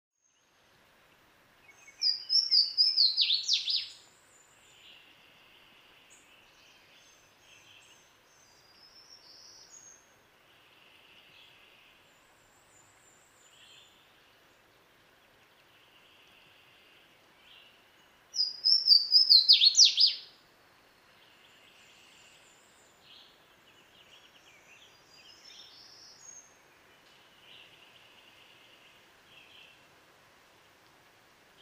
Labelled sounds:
Louisiana Waterthrush (Parkesia motacilla)
- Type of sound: song
- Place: Lost Maples State Natural Area, Texas, United States
- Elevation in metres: 700
- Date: 2015-05-07 08:03
- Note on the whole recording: along stream, I saw it after the recording